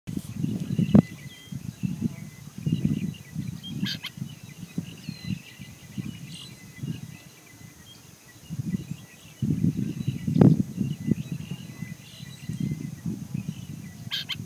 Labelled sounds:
Burrowing Owl (Athene cunicularia)
- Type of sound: alarm call
- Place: Cibola National Wildlife Refuge, Cibola, Arizona, United States
- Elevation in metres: 70
- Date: 2013-05-30 08:34
- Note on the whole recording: Not totally sure if this was an alarm call but the bird was clearly responding to our close proximity and was definitely near its nest